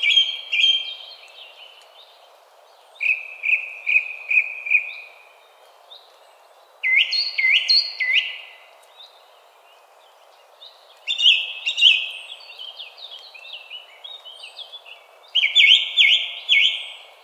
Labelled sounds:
Song Thrush (Turdus philomelos)
- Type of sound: song